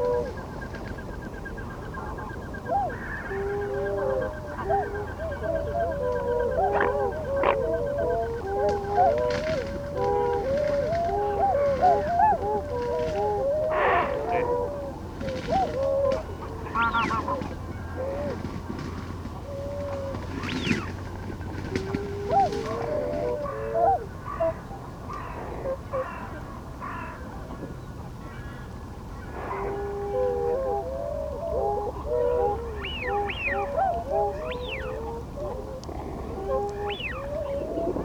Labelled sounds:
Tundra Swan (Cygnus columbianus)